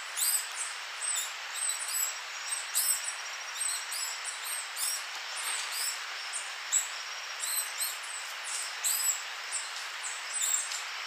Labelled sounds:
Slaty-capped Flycatcher (Leptopogon superciliaris)